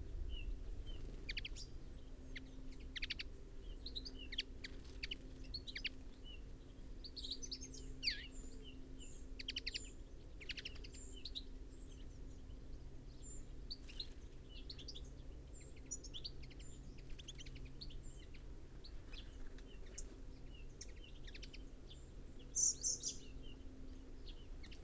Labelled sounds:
European Goldfinch (Carduelis carduelis)
- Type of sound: call